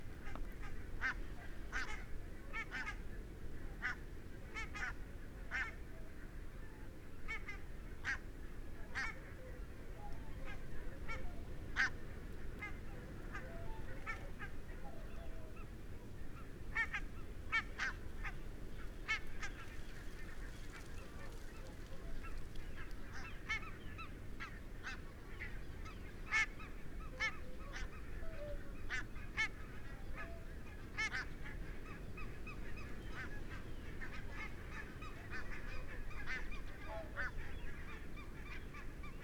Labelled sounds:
Barnacle Goose (Branta leucopsis)
- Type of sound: call, flight call
- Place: Ruthwell, Dumfries and Galloway, Scotland, United Kingdom
- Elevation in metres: 10
- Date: 2022-02-03 08:27